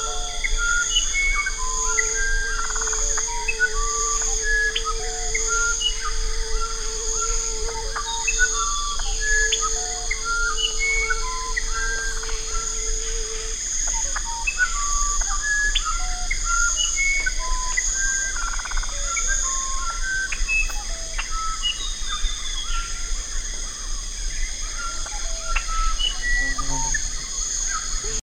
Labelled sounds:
Musician Wren (Cyphorhinus arada)
- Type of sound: song